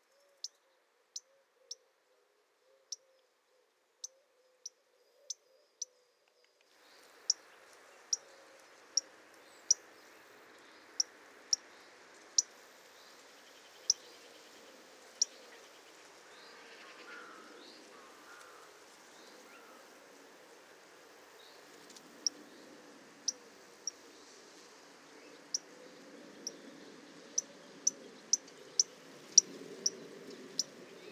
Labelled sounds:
Common Grasshopper Warbler (Locustella naevia)